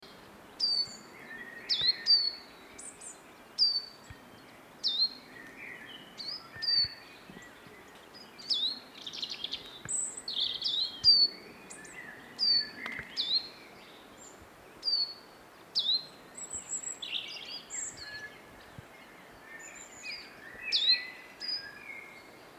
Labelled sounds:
Coal Tit (Periparus ater)
- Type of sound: call
- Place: Cilgwyn, Carmarthenshire, Wales, United Kingdom
- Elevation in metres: 80
- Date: 2019-06-13 16:30